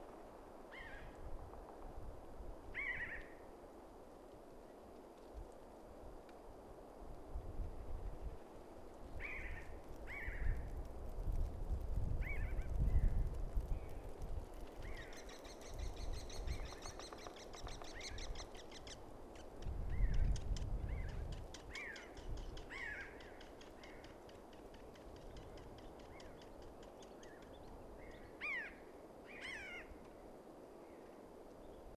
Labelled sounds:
Pinyon Jay (Gymnorhinus cyanocephalus)
- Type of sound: call